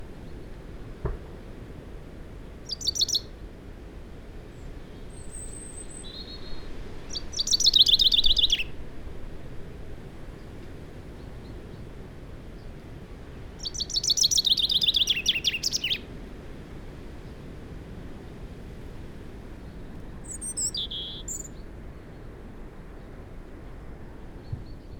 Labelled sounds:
Common Chaffinch (Fringilla coelebs)
- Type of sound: song
- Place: Ryedale District (near West Lutton), North Yorkshire, England, United Kingdom
- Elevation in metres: 100
- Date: 2016-02-22 07:50